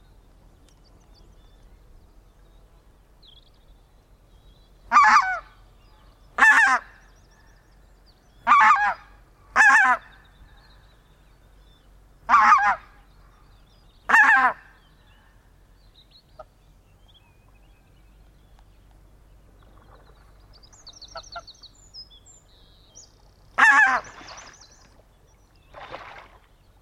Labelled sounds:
Greater White-fronted Goose (Anser albifrons)
- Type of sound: call
- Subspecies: flavirostris
- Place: Porth Hellick Pool, St Mary's, Isles of Scilly, England, United Kingdom
- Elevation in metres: 2
- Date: 2013-03-20 12:33
- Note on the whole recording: Same 6 (2nd cay-y spring) as in XC124009, XC123892, XC123891, XC123890 & XC118578. They were very vocal today: in this recording, all 6 were bathing in close proximety to one of the bird hides. Porth Hellick Pool is a very noisy location and I had to filter out some aircraft noise emanating from the airfield nearby